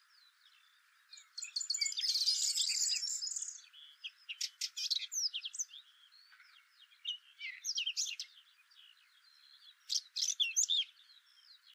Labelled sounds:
Whinchat (Saxicola rubetra)
- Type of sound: song